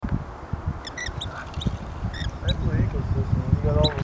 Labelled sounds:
Arctic Tern (Sterna paradisaea)
- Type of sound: flight call
- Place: Willard Bay- North Spur, Box Elder County, Utah, United States
- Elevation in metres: 1300
- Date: 2017-08-11 12:00
- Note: State first record. Bird hanging out in a canal with many Forster's Terns. Bird gave a high pitched 'keek' call